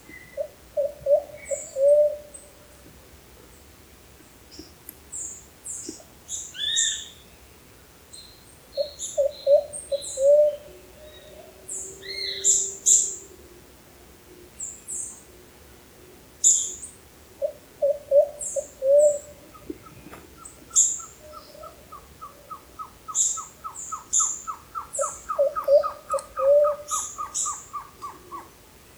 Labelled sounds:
Plumbeous Pigeon (Patagioenas plumbea)
- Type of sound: song
- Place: Estrada Caminho do Inperador (Rebio Tinguá), Duque de Caxias, Rio de Janeiro, Brazil
- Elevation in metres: 900
- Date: 2021-07-13 09:40